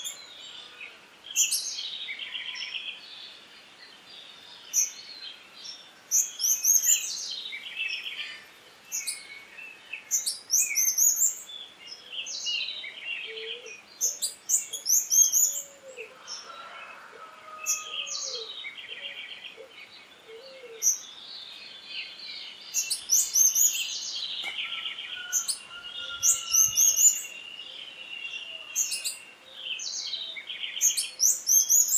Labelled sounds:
Crowned Slaty Flycatcher (Griseotyrannus aurantioatrocristatus)
- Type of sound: song